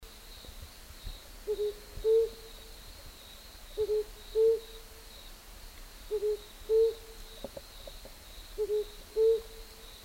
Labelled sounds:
Flammulated Owl (Psiloscops flammeolus)
- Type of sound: call
- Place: Seep Spring Canyon, Greenlee County, Arizona, United States
- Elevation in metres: 1800
- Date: 2014-05-17 20:59